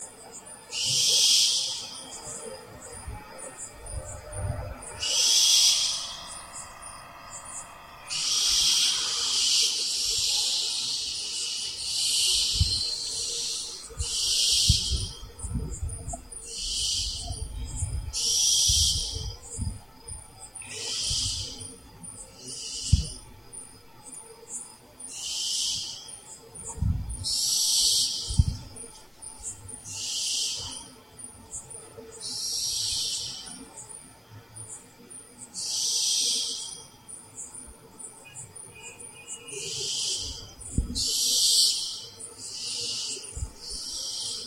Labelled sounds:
Eastern Barn Owl (Tyto javanica)
- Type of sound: call
- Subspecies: stertens
- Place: Pune, Pune, Maharashtra, India
- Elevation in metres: 550
- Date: 2010-11-30 23:09